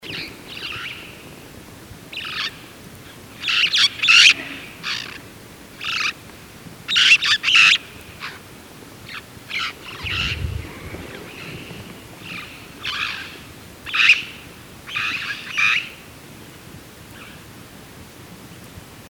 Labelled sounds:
White-capped Parrot (Pionus seniloides)
- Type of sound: flight call, flight calls
- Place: Imbabura: 10 km NW Cuellaje, Cord. de Toisan, Ecuador
- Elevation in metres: 3100
- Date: 1991-09-14